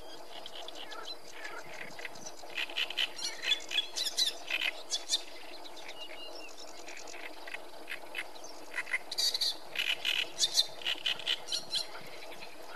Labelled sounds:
Great Reed Warbler (Acrocephalus arundinaceus)
- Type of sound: song